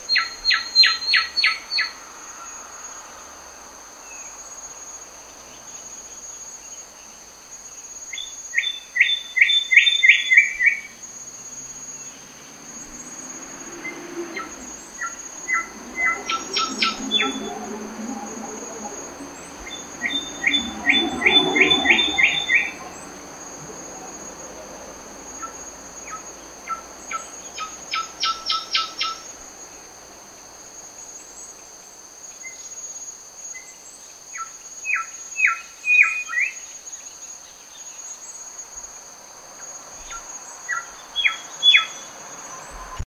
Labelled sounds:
Rusty-breasted Whistler (Pachycephala fulvotincta)
- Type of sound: song